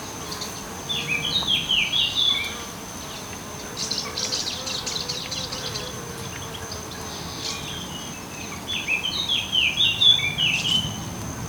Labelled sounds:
Eurasian Blackcap (Sylvia atricapilla)
- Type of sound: song
- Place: Santiago (near Tavira), Tavira, Faro, Portugal
- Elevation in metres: 10
- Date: 2019-07-10 11:16